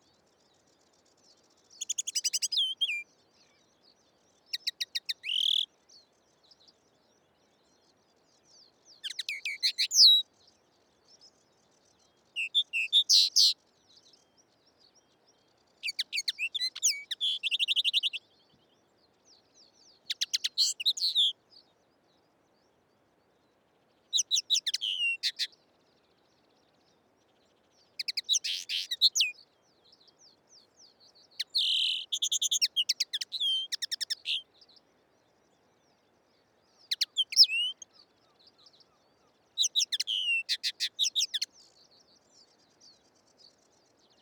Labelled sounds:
Common Linnet (Linaria cannabina)
- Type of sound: song